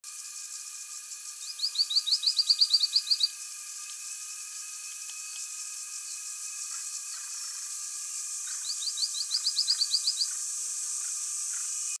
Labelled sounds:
Tropical Gnatcatcher (Polioptila plumbea)
- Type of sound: song
- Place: Boa Nova, BA - dry forest, Brazil
- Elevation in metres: 650
- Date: 2001-11-07 14:29
- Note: dry forest, near town - natural song by male, seen after playback